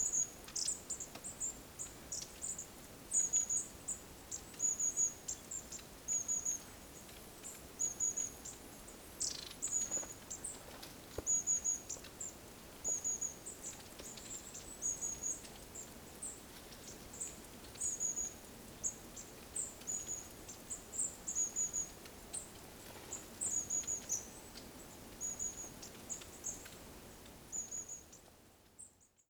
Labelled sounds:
Long-tailed Tit (Aegithalos caudatus)
- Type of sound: call